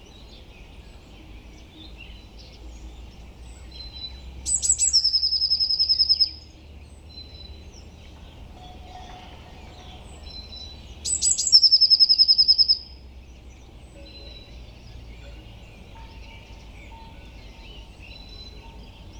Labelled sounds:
Eurasian Blue Tit (Cyanistes caeruleus)
- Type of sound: song